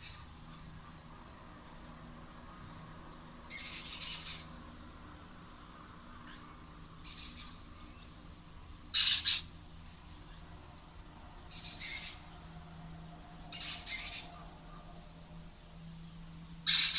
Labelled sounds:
Lesser Kestrel (Falco naumanni)